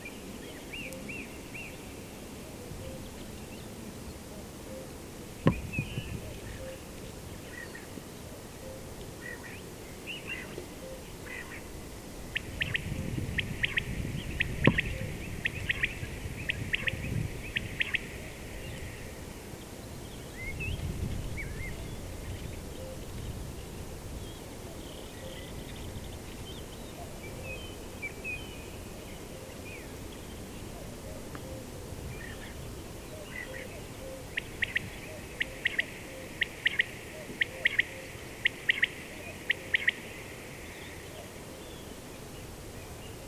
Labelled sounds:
Common Quail (Coturnix coturnix)
- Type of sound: song